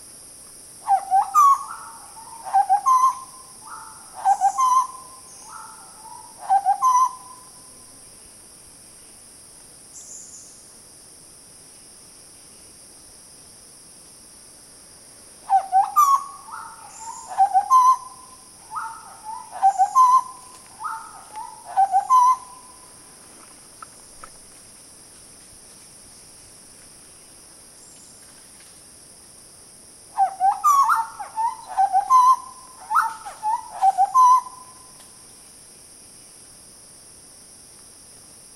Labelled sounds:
Large Scimitar Babbler (Erythrogenys hypoleucos)
- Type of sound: call
- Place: Kaeng Krachan National Park, KM 26-29, Phetchaburi, Thailand
- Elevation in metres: 900
- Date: 2013-12-11 12:00